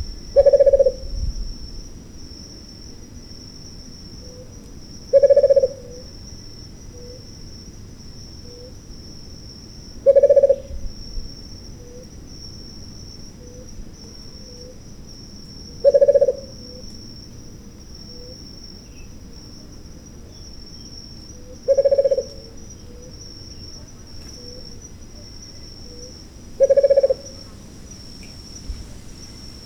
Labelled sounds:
Rufous-capped Motmot (Baryphthengus ruficapillus)
- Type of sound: song